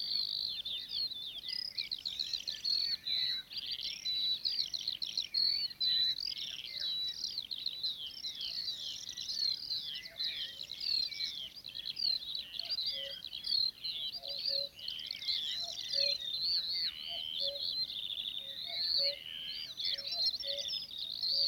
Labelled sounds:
Eurasian Skylark (Alauda arvensis)
- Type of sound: song